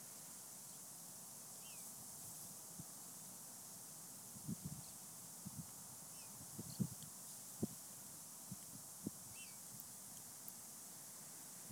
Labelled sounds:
Rose-breasted Grosbeak (Pheucticus ludovicianus)
- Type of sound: flight call
- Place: Westport, Bristol, Massachusetts, United States
- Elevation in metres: 0
- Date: 2013-08-15 07:00
- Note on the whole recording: Bird perched while giving its flight call. Recorded with an iPhone and Tascam iM4 mounted on a parabola